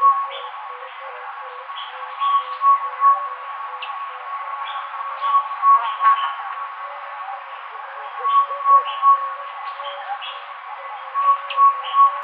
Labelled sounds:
White-spotted Flufftail (Sarothrura pulchra)
- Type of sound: song